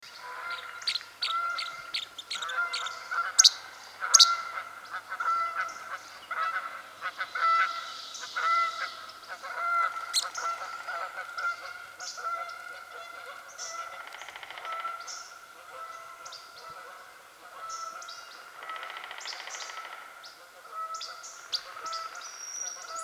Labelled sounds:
Least Flycatcher (Empidonax minimus)
- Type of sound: call, song
- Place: Wild River State Park, Chisago County, Minnesota, United States
- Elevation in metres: 260
- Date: 2014-05-10 06:20
- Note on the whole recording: A variety of songs, calls, and squeaks from a bird in the canopy of flooded riverside woodland. Several other Least Flycatchers in the immediate vicinity, resulting in frequent chases and skirmishes. Recorded with Olympus LS-10S and parabolic reflector. Light filtering of low frequencies